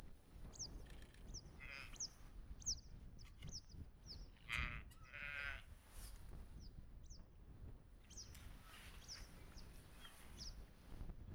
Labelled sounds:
Western Yellow Wagtail (Motacilla flava)
- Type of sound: call
- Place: Ouessant, Finistère, Bretagne, France
- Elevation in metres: 30
- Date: 2020-10-11 10:30